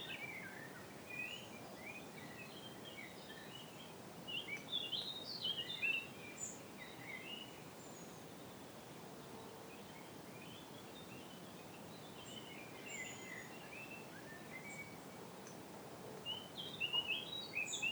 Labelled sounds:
Spotted Flycatcher (Muscicapa striata)